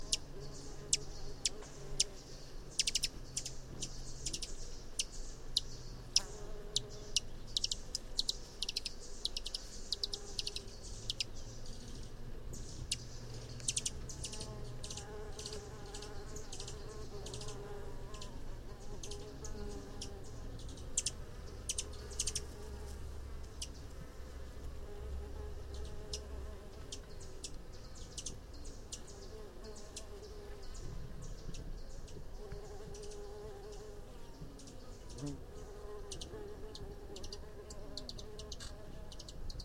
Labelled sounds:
White-eared Hummingbird (Basilinna leucotis)
- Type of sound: call, song
- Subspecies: borealis
- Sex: male
- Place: Mex, Jalisco, Volcano de Colima, Mexico
- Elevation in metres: 3700
- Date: 2017-01-07 15:00
- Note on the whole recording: wildtronics mono amplified DR05 foraging in reddish flowers and perched